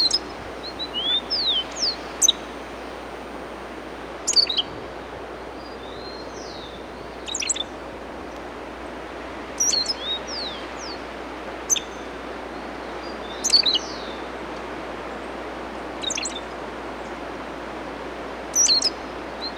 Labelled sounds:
Large-footed Finch (Pezopetes capitalis)
- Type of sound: call